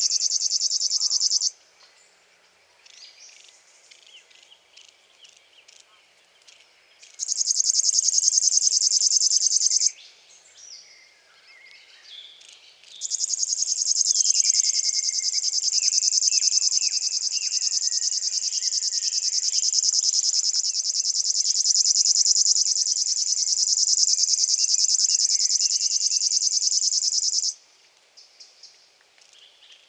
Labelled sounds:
River Warbler (Locustella fluviatilis)